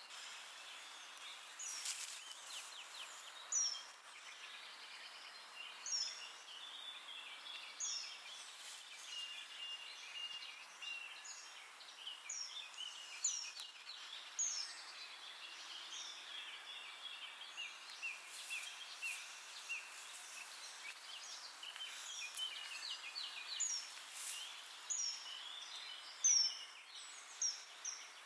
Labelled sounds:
Common Kingfisher (Alcedo atthis)